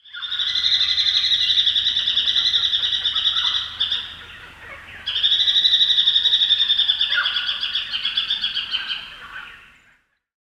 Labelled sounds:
White-plumed Honeyeater (Ptilotula penicillata)
- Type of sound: call
- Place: Capertee National Park, NSW, Australia
- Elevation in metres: 440
- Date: 2015-08-21 08:30